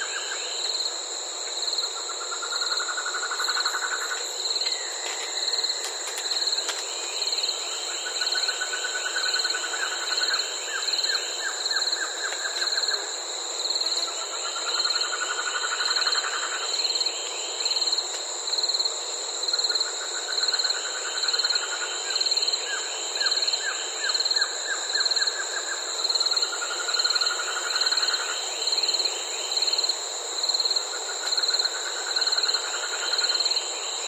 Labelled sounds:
Amazonian Antshrike (Thamnophilus amazonicus)
- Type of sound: song